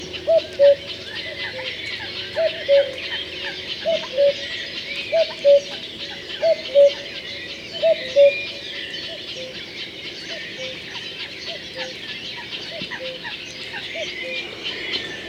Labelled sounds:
Common Cuckoo (Cuculus canorus)
- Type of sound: song
- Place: Les Bréviaires, Yvelines, Île-de-France, France
- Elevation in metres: 170
- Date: 2019-05-31 06:00